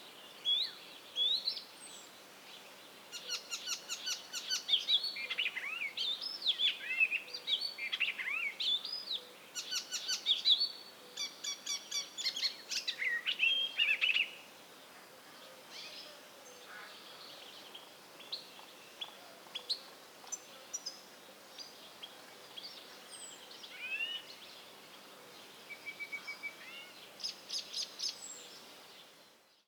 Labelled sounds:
Icterine Warbler (Hippolais icterina)
- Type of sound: song